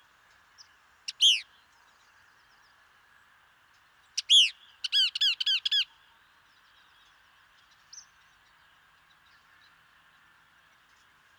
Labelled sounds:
Cassin's Kingbird (Tyrannus vociferans)
- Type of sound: call
- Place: San Lorenzo Cacaotepec, San Lorenzo Cacaotepec, Oaxaca, Mexico
- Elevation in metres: 1600
- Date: 2021-04-19 07:00